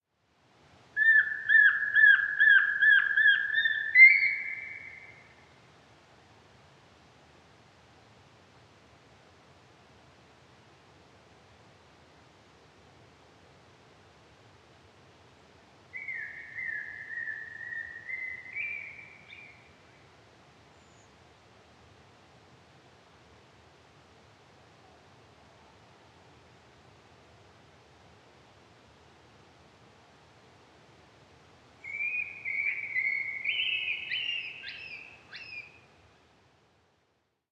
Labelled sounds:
Eurasian Pygmy Owl (Glaucidium passerinum)
- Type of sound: song, autumn song
- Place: Styggrubba, Vilhelmina Municipality, Västerbottens län, Sweden
- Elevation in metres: 550
- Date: 2022-09-21 07:00